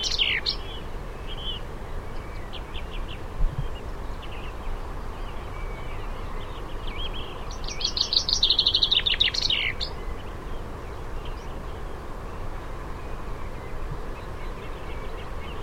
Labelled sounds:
Common Chaffinch (Fringilla coelebs)
- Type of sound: song